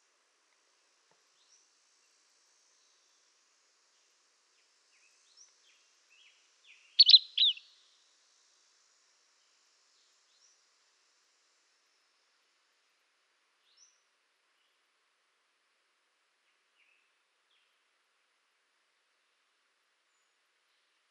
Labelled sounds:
Buff-breasted Flycatcher (Empidonax fulvifrons)
- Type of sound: song phrases